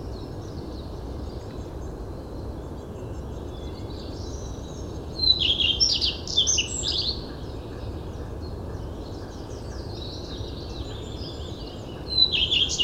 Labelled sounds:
Common Redstart (Phoenicurus phoenicurus)
- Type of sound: song